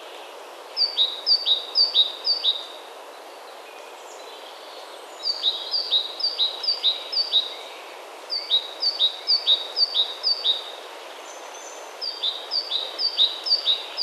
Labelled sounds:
Great Tit (Parus major)
- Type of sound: song